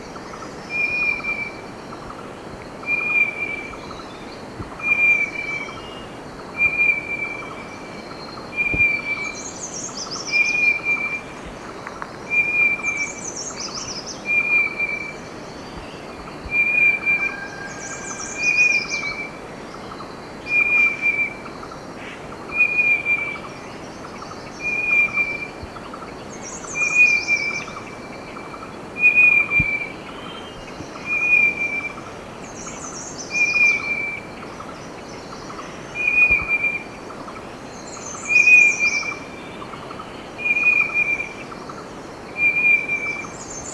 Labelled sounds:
Large Niltava (Niltava grandis)
- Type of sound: song
- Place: Ta Nung Valley, Da Lat, Vietnam
- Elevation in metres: 1200
- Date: 2000-04-22